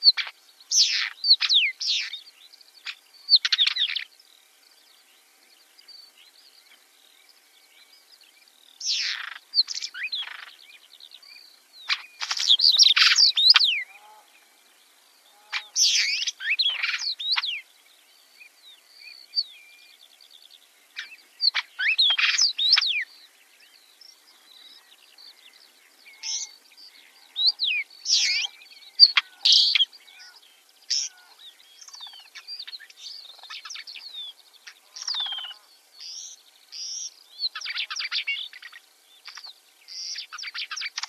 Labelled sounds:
Northern Wheatear (Oenanthe oenanthe)
- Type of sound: song